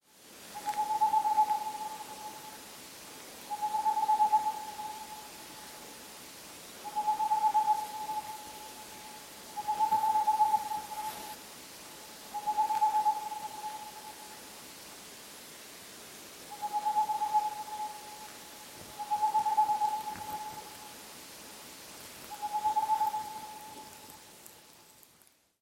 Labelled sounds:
Boreal Owl (Aegolius funereus)
- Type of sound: song
- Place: Suure-Jaani Parish, Viljandi maakond, Estonia
- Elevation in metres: 40
- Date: 2015-04-09 23:00